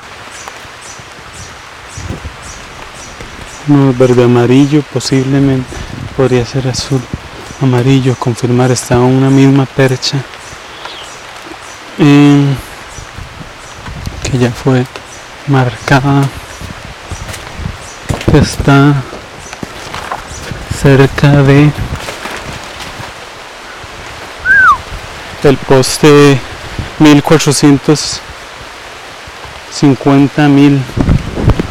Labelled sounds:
Long-billed Hermit (Phaethornis longirostris)